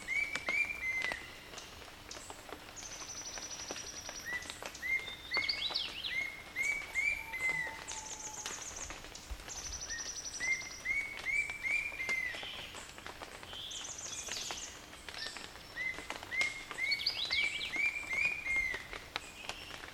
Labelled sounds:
Dusky-capped Greenlet (Pachysylvia hypoxantha)